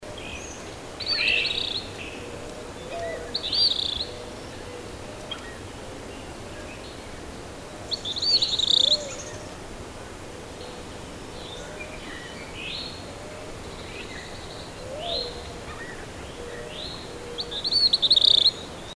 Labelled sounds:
Grey Kingbird (Tyrannus dominicensis)
- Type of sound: song
- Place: Honeymoon Island State Park, Dunedin, Pinellas, Florida, United States
- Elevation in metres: 0
- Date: 2013-04-14 08:30
- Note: Single bird on a dead snag in mixed pine forest